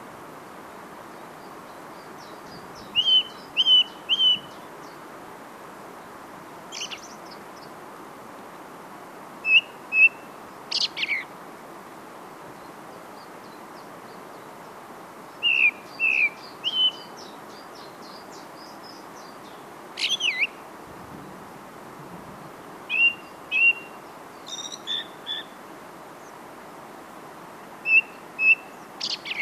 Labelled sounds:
Ring Ouzel (Turdus torquatus)
- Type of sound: song